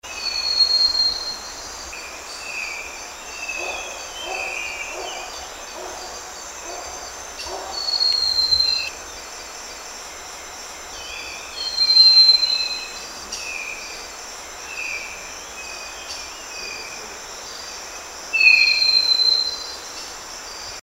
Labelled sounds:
Tawny-crowned Greenlet (Tunchiornis ochraceiceps)
- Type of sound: song
- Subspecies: pallidipectus
- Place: Bosque del Rio Tigre Lodge, Osa Peninsula, Costa Rica
- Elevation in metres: 100
- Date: 2012-07-02
- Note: I tried to cut out some of the antbird song so some gaps have been shortened a bit